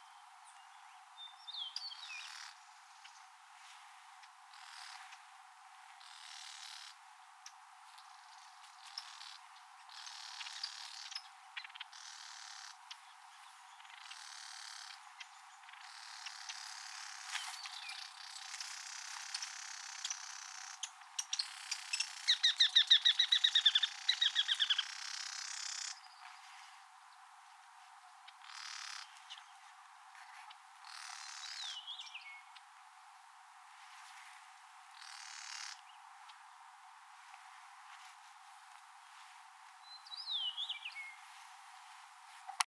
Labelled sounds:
Silvery-throated Spinetail (Synallaxis subpudica)